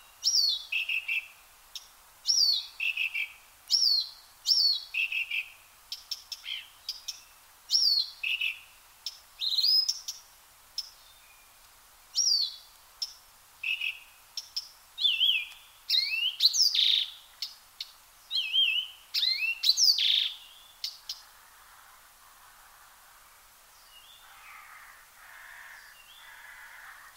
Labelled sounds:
Blyth's Reed Warbler (Acrocephalus dumetorum)